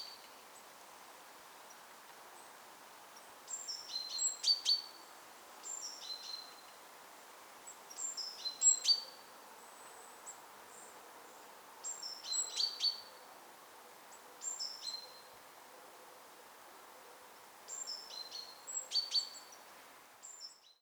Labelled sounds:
Great Tit (Parus major)